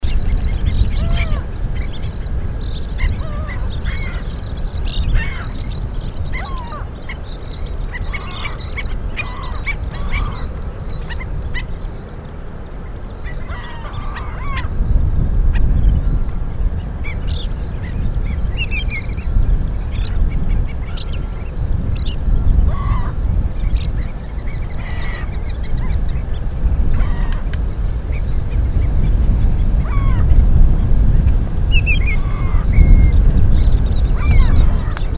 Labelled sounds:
Ring-billed Gull (Larus delawarensis)
- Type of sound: call
- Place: Glendale Recharge Ponds, Maricopa County, Arizona, United States
- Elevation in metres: 320
- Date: 2014-08-12 10:23